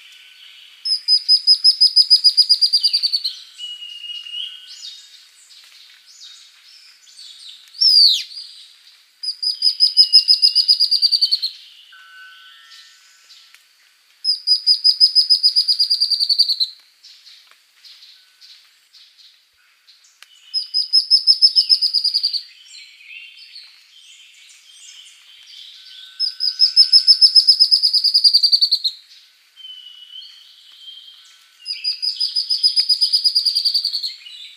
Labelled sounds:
Roraiman Antbird (Myrmelastes saturatus)